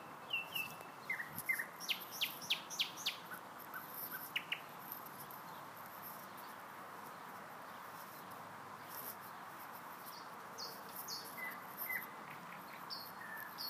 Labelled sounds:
Thrush Nightingale (Luscinia luscinia)
- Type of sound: song